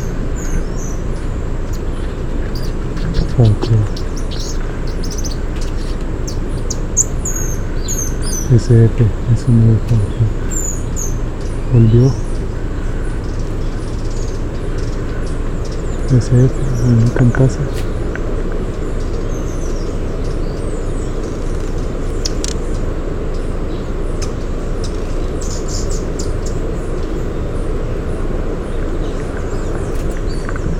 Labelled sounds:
Scaly-breasted Hummingbird (Phaeochroa cuvierii)
- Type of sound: song